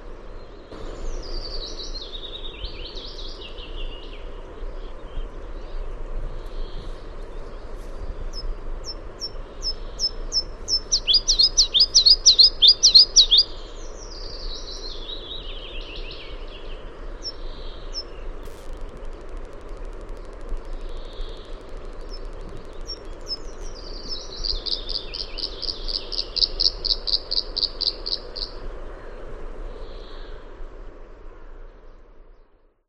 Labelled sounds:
Bluethroat (Luscinia svecica)
- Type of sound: song